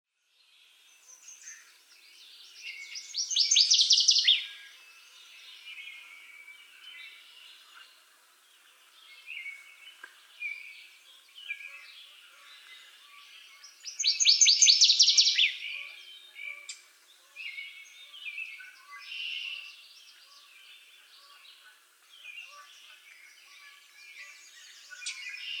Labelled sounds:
Northern Waterthrush (Parkesia noveboracensis)
- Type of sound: song
- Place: Réserve nationale de faune du lac Saint-François, Le Haut-Saint-Laurent, Québec, Canada
- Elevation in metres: 50
- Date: 2014-05-19 07:02
- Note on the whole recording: Habitat: shrub and swamp